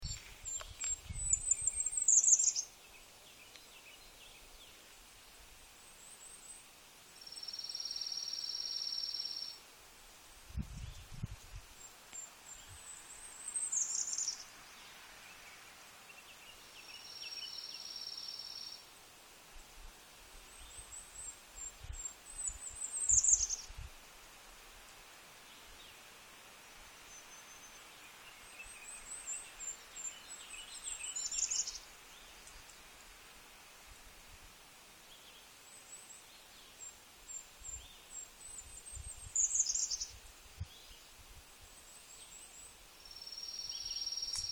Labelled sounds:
Golden-crowned Kinglet (Regulus satrapa)
- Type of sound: song
- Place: Elk Island National Park, AB, Canada
- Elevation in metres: 750
- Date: 2014-05-24 12:30